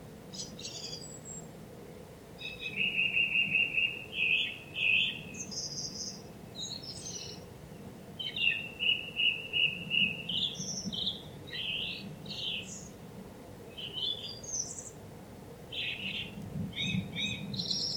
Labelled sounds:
Song Thrush (Turdus philomelos)
- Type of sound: song